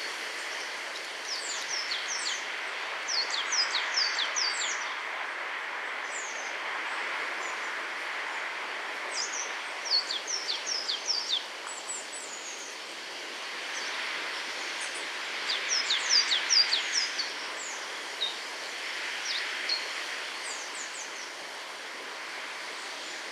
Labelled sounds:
Coal Tit (Periparus ater)
- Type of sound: song